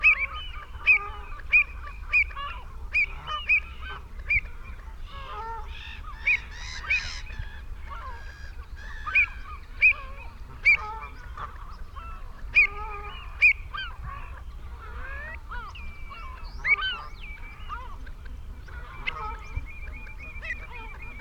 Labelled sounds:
Pied Avocet (Recurvirostra avosetta)
- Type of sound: call
- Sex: female, male
- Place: Suffolk Coastal District (near Gedgrave), Suffolk, England, United Kingdom
- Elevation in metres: 0
- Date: 2002-03-25 05:38
- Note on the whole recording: Avocet colony calls soundscape ... RSPB Havergate Island ... Belpers Lagoon ... not filtered ... parabolic ... time edited